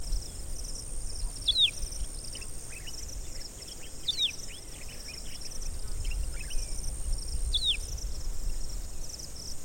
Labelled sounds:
Yellow-throated Longclaw (Macronyx croceus)
- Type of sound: song
- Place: Yamoussoukro, Lacs, Ivory Coast
- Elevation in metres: 260
- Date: 2015-01-30 07:00